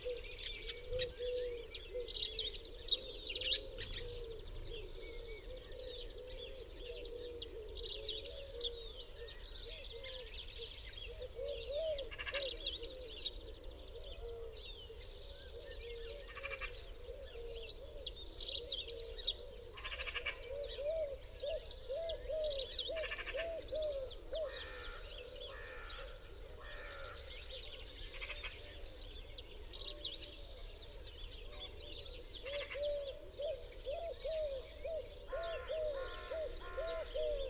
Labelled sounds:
Dunnock (Prunella modularis)
- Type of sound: call
- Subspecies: modularis
- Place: Great Britain (near Helperthorpe), North Yorkshire, England, United Kingdom
- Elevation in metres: 80
- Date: 2019-03-23 06:16
- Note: Dunnock song ... not filtered ... lavalier mics clipped to bush ... background noise